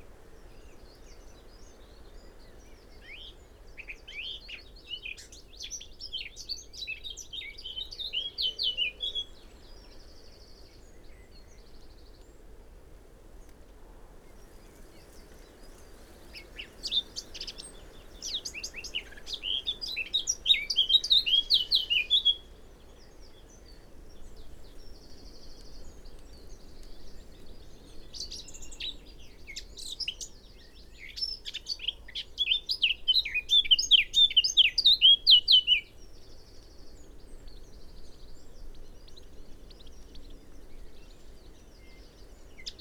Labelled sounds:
Eurasian Blackcap (Sylvia atricapilla)
- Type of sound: song